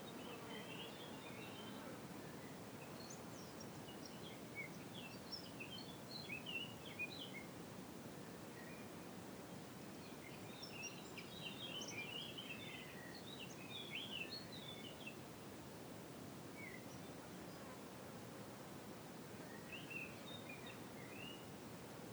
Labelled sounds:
Eurasian Blackcap (Sylvia atricapilla)